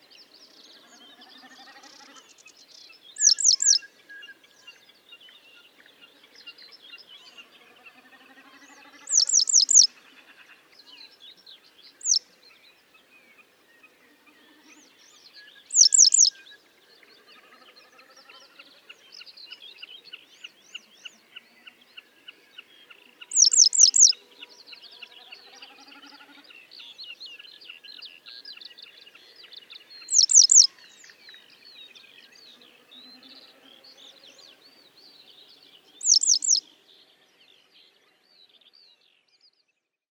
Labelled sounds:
Western Yellow Wagtail (Motacilla flava)
- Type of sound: song